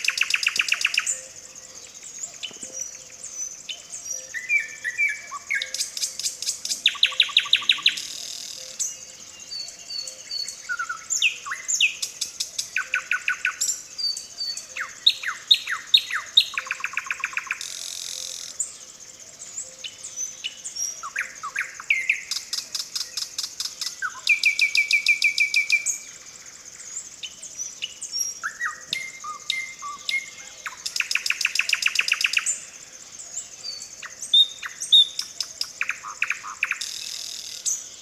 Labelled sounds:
Thrush Nightingale (Luscinia luscinia)
- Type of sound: song